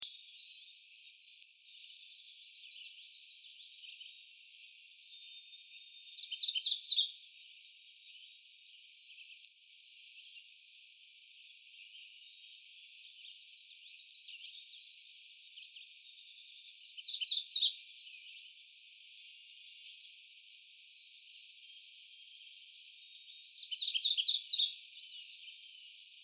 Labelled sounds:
Cape May Warbler (Setophaga tigrina)
- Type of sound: song
- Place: Stony River Road, Lake Co., Minnesota, United States
- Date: 2007-06-11 09:30
- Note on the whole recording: with four notes in song